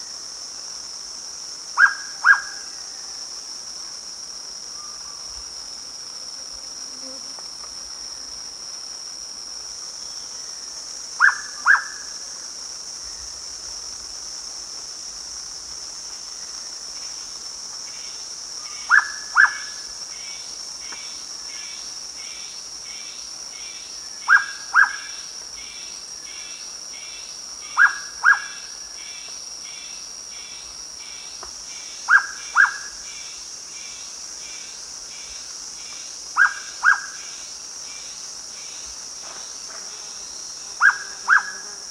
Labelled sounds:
Hooded Pitta (Pitta sordida)
- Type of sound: song